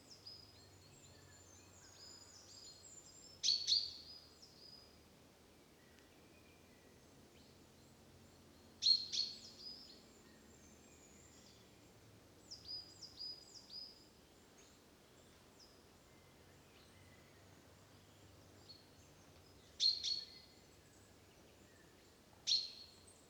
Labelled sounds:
Common Chaffinch (Fringilla coelebs)
- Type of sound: call